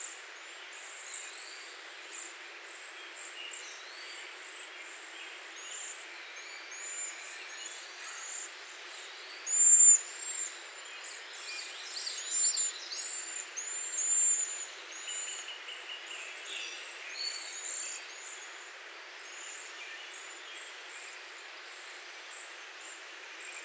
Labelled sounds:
Cedar Waxwing (Bombycilla cedrorum)
- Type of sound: call